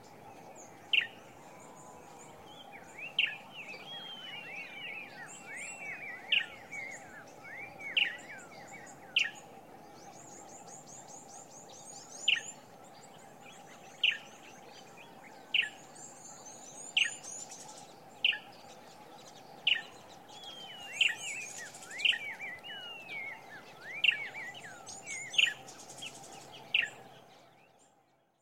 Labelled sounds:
Singing Cisticola (Cisticola cantans)
- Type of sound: song
- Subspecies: adamauae
- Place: Sinématiali, near the Bandama river, Ivory Coast
- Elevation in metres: 300
- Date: 2019-12-21 07:30